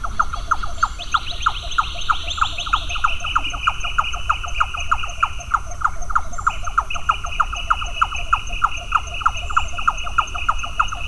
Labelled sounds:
Jungle Nightjar (Caprimulgus indicus)
- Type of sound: flight call